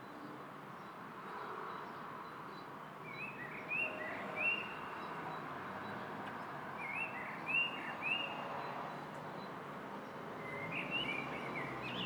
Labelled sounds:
Common Blackbird (Turdus merula)
- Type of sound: song